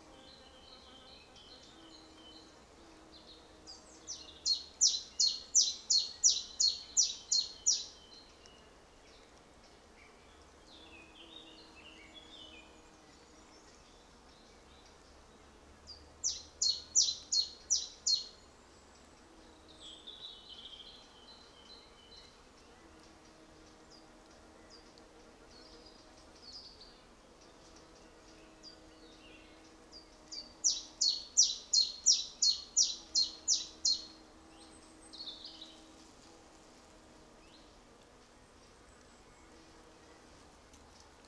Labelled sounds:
Common Chiffchaff (Phylloscopus collybita)
- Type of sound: song